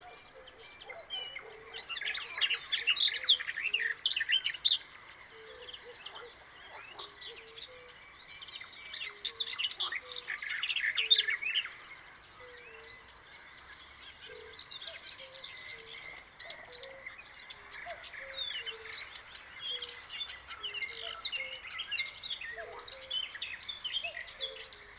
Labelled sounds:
Garden Warbler (Sylvia borin)
- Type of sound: song
- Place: Novocheboksarsk, gorod Novocheboksarsk, Chuvashia, Russian Federation
- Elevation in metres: 60
- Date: 2013-05-17 06:00